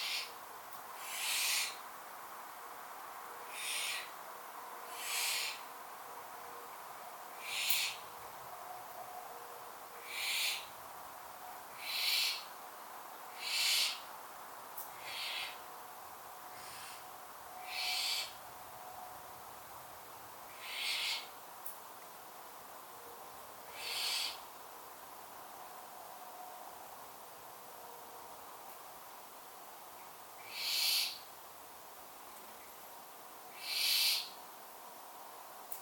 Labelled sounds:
Western Barn Owl (Tyto alba)